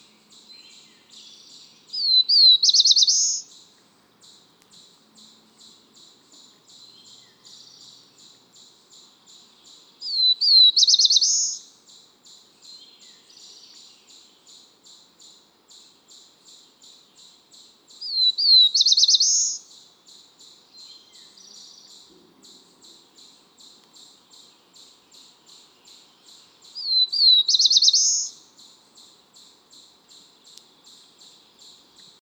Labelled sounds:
Black-throated Blue Warbler (Setophaga caerulescens)
- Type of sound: song